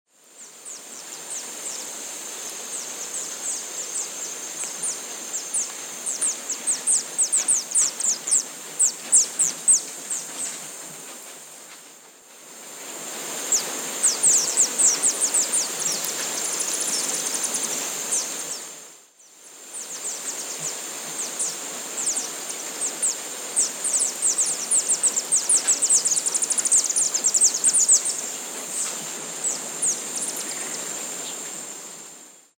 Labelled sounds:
Band-rumped Swift (Chaetura spinicaudus)
- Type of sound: flight call
- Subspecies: aetherodroma
- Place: Esmeraldas: Playa de Oro, village and vicinity, Río Santiago, Ecuador
- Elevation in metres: 60
- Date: 1996-09-30
- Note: Moore et al. 2013: Bird Sounds of Ecuador DVD Small flock. Intervals shortened